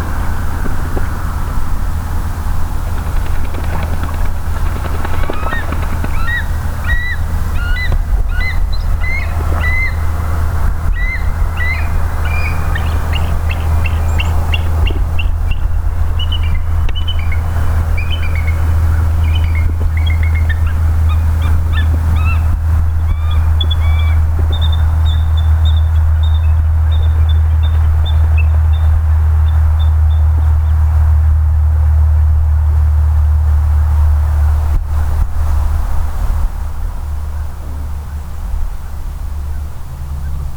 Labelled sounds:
Bald Eagle (Haliaeetus leucocephalus)
- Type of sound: call